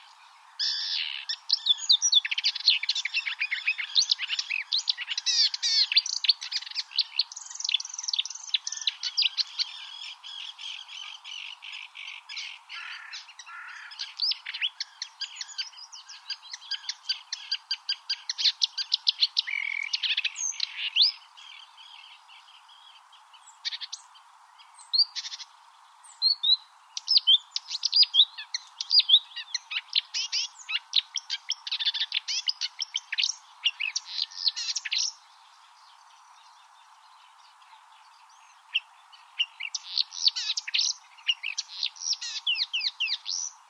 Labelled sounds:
Marsh Warbler (Acrocephalus palustris)
- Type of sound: song